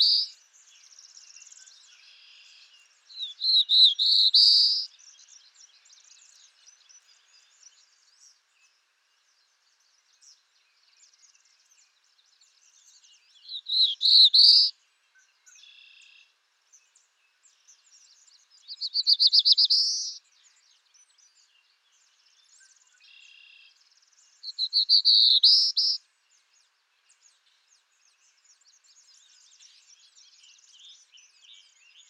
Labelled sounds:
Black-throated Blue Warbler (Setophaga caerulescens)
- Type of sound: song